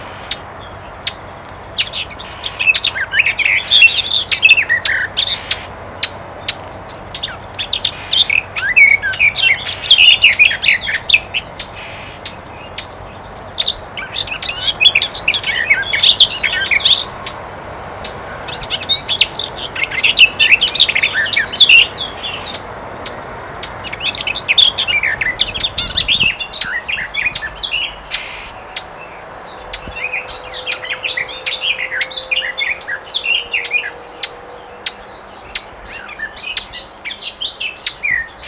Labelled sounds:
Garden Warbler (Sylvia borin)
- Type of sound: song